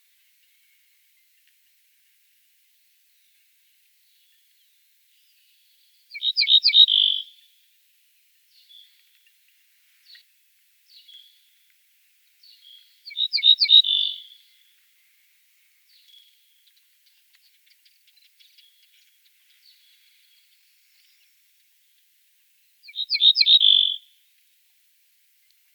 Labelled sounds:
Ortolan Bunting (Emberiza hortulana)
- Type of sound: song